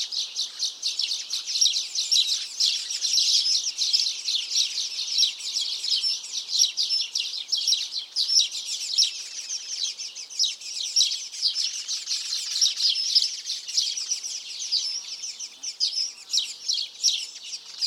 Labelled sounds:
Spanish Sparrow (Passer hispaniolensis)